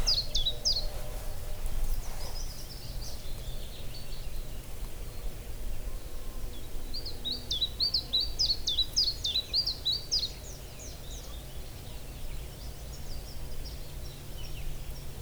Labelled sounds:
Common Chiffchaff (Phylloscopus collybita)
- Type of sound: song